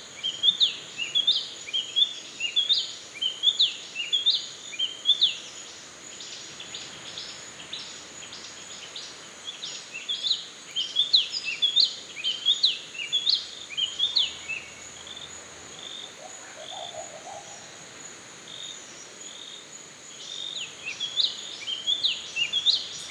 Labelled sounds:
Fairy Gerygone (Gerygone palpebrosa)
- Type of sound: song